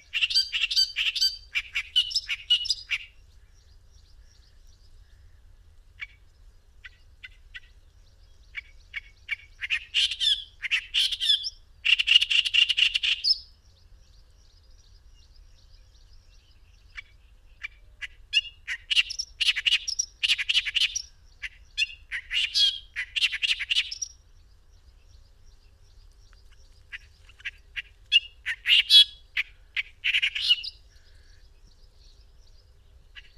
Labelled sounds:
Clamorous Reed Warbler (Acrocephalus stentoreus)
- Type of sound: song